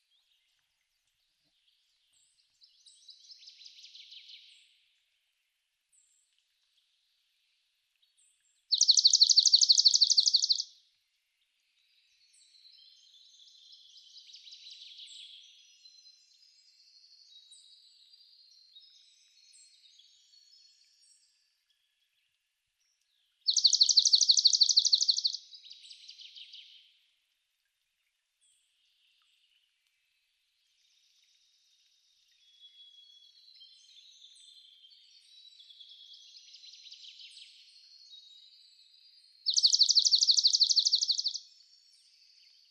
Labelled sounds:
Swamp Sparrow (Melospiza georgiana)
- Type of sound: song